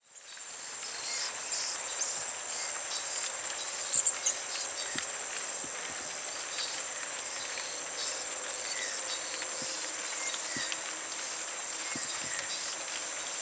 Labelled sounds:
Turquoise Tanager (Tangara mexicana)
- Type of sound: call
- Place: Roura, Beauséjour, French Guiana
- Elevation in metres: 110
- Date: 2019-12-10 09:00